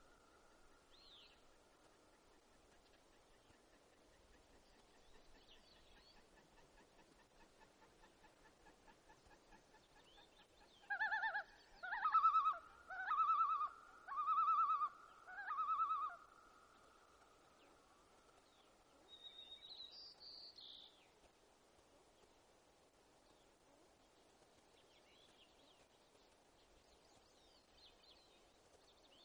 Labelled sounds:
Common Loon (Gavia immer)
- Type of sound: call